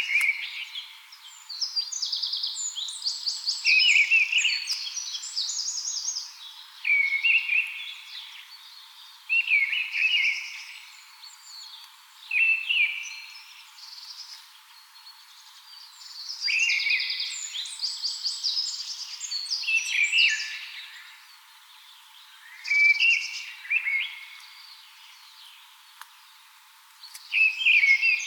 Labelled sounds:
Mistle Thrush (Turdus viscivorus)
- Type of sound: song